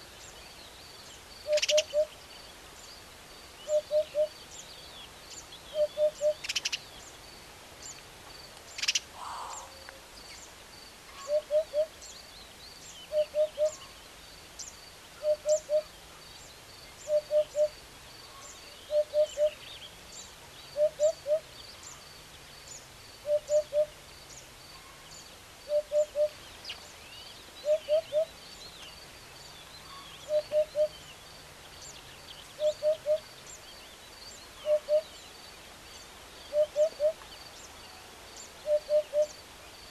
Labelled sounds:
Eurasian Hoopoe (Upupa epops)
- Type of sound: song